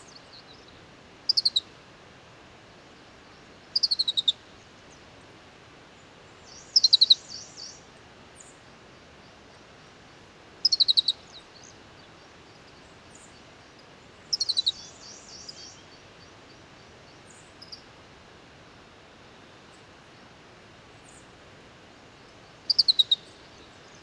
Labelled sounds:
Yellow-breasted Greenfinch (Chloris spinoides)
- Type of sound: call